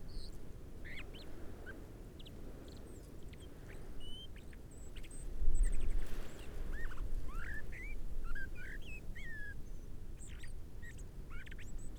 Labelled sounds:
Common Blackbird (Turdus merula)